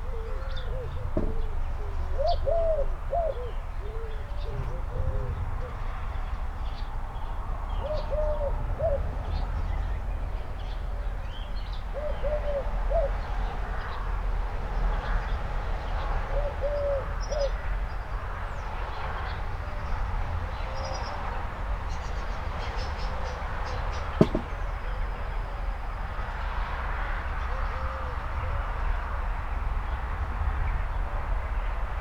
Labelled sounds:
Eurasian Collared Dove (Streptopelia decaocto)